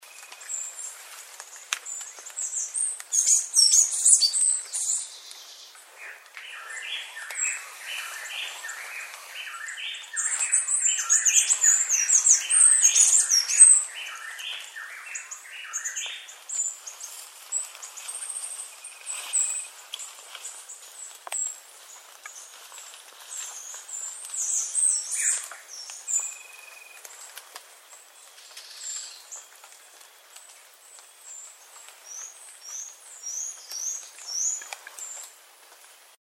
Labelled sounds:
Black-capped Hemispingus (Kleinothraupis atropileus)
- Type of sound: song
- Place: Napo, Guacamayos ridge, Ecuador
- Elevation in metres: 2300
- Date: 2012-12-26 07:00